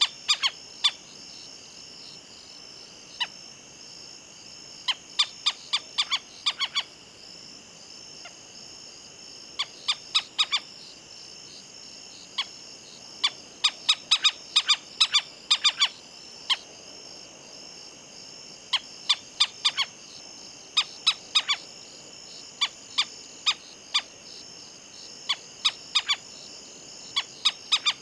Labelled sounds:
Little Owl (Athene noctua)
- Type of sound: call